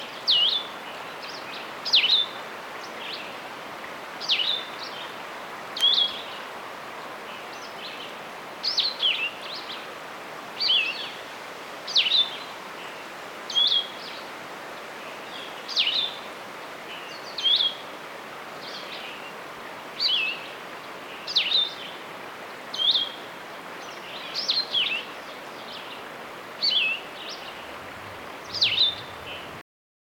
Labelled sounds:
Blue-headed Vireo (Vireo solitarius)
- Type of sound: song
- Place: Howard Township (near Howard), Centre County, Pennsylvania, United States
- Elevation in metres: 260
- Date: 2020-05-20 14:00